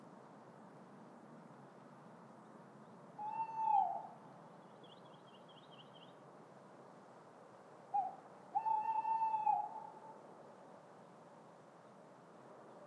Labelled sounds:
Tawny Owl (Strix aluco)
- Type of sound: song
- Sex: male
- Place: Oder-Spree (near Spreenhagen), Brandenburg, Germany
- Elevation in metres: 40
- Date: 2021-05-09 04:05